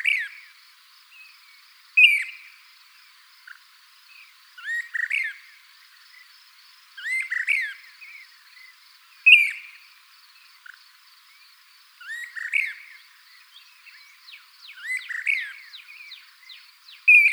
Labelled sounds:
Brown-crested Flycatcher (Myiarchus tyrannulus)
- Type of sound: dawn song